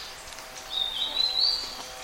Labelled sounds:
Grey-headed Canary-flycatcher (Culicicapa ceylonensis)
- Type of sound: song
- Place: Gunung Halimun NP, West Java, Indonesia
- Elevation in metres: 1300
- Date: 2014-09-29 10:30